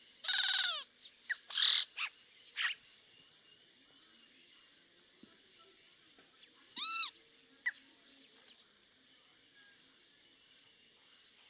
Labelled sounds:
Yellow-rumped Cacique (Cacicus cela)